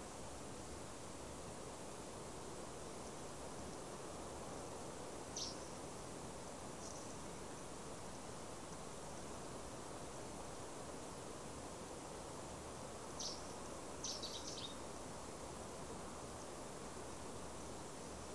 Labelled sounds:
Cetti's Warbler (Cettia cetti)
- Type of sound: song